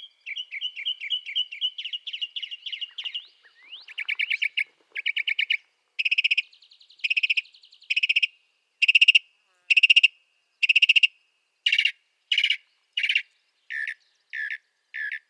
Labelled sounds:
Northern Mockingbird (Mimus polyglottos)